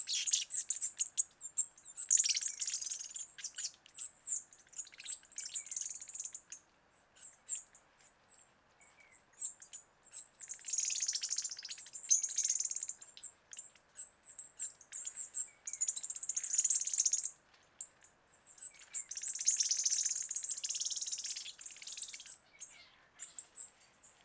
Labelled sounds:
Orange-browed Hemispingus (Kleinothraupis calophrys)
- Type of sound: call